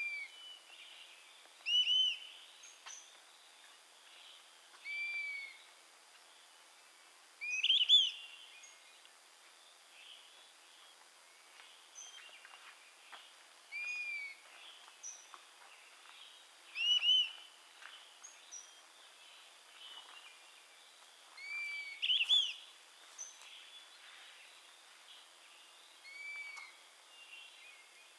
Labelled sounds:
Dusky-capped Flycatcher (Myiarchus tuberculifer)